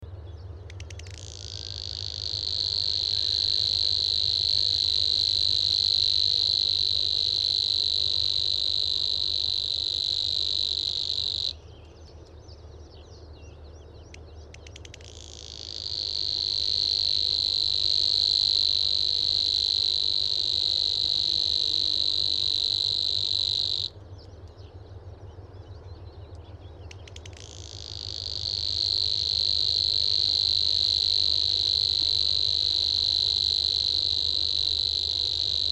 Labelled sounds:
Savi's Warbler (Locustella luscinioides)
- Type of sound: song
- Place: Male, Fræna, Møre og Romsdal, Norway
- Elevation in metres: 7
- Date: 2013-06-28 03:30